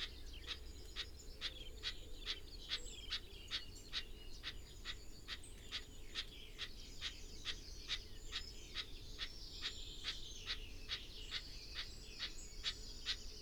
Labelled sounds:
Red-legged Partridge (Alectoris rufa)
- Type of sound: call